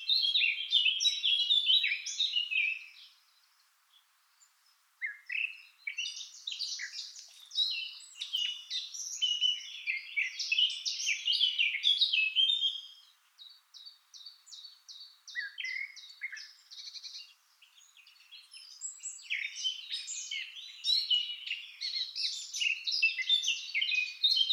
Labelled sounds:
Eurasian Blackcap (Sylvia atricapilla)
- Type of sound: song